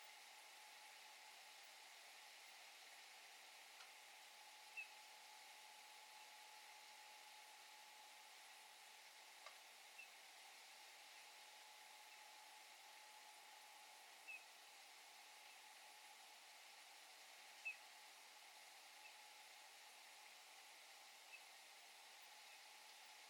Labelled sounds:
Eurasian Dotterel (Charadrius morinellus)
- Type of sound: nocturnal flight call
- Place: Bekemaheerd, Groningen, Groningen, Netherlands
- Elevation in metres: 0
- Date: 2021-09-09 01:00